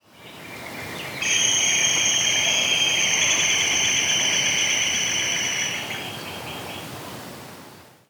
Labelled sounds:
Iberian Green Woodpecker (Picus sharpei)
- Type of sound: call
- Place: Ribeira da Assêca - Ponte São Domingos, Tavira, Faro, Portugal
- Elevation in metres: 10
- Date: 2020-05-28 20:49